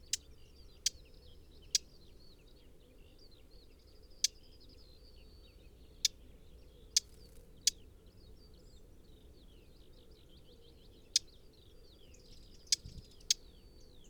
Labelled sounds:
Lesser Whitethroat (Curruca curruca)
- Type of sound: call